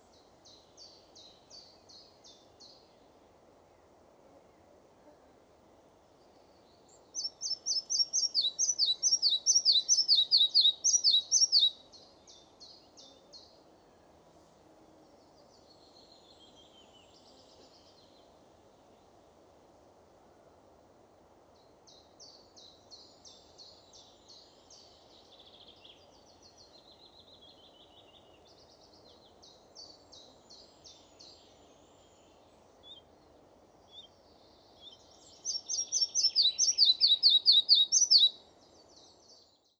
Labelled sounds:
Red-breasted Flycatcher (Ficedula parva)
- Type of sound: song